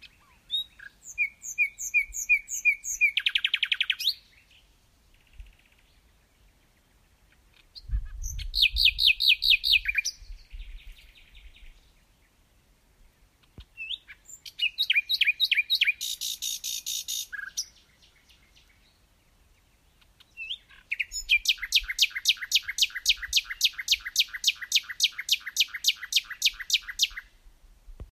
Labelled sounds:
Common Nightingale (Luscinia megarhynchos)
- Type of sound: song